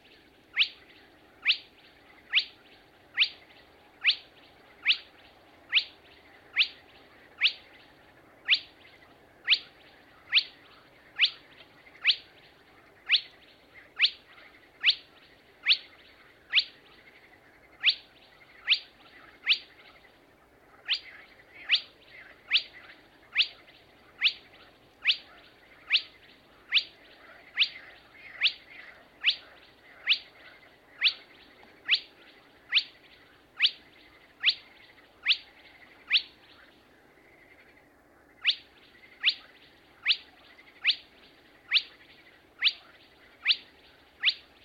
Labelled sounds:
Spotted Crake (Porzana porzana)